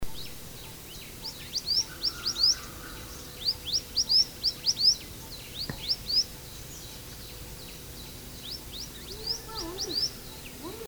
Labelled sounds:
Orange Minivet (Pericrocotus flammeus)
- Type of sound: call
- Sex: male
- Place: Dandeli, Uttara Kannada, Karnataka, India
- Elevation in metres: 460
- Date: 2014-05-07 09:30